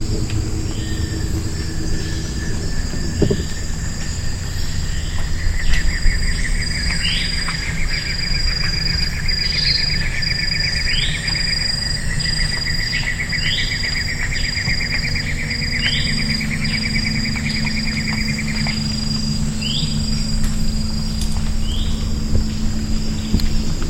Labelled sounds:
Black-and-yellow Broadbill (Eurylaimus ochromalus)
- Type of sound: song
- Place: Menanggol tributary, Lower Kinabatangan River, Sabah, Borneo, Malaysia
- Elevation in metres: 10
- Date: 2013-08-21 08:00